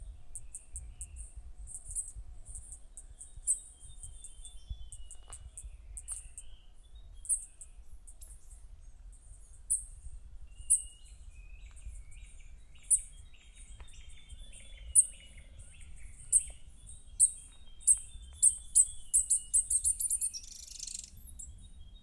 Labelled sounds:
Dusky Bush Tanager (Chlorospingus semifuscus)
- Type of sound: dawn song
- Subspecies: semifuscus
- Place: Nanegalito (near Tandayapa), Distrito Metropolitano de Quito, Pichincha, Ecuador
- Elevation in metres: 2000
- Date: 2018-10-29 06:00